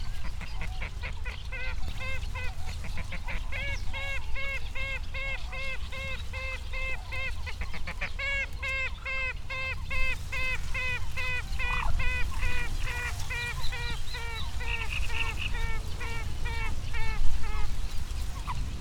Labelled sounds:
Western Swamphen (Porphyrio porphyrio)
- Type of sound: call
- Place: Mas cacharel, Saintes-Maries-de-la-Mer, Bouches-du-Rhone, Provence-Alpes-Côte d'Azur, France
- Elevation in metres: 0
- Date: 2023-04-27 08:00